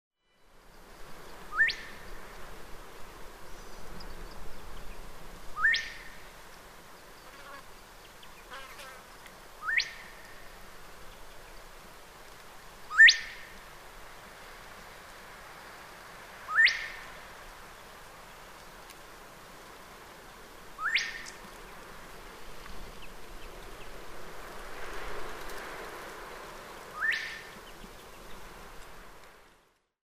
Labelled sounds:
Lafresnaye's Vanga (Xenopirostris xenopirostris)
- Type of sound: song
- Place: La Table, Toliara, Madagascar
- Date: 2012-10-17 17:00